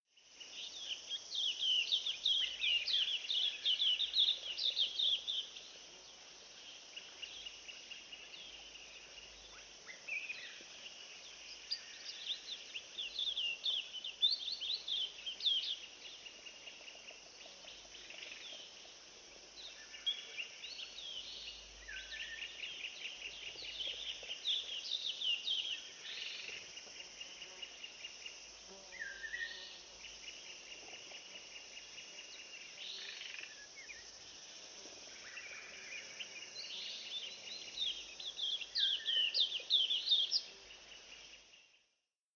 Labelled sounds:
Cape White-eye (Zosterops virens)
- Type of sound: song
- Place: Mbona Private Nature Reserve, Wartburg district, KwaZulu-Natal, South Africa
- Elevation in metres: 1300
- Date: 2011-12-24 18:30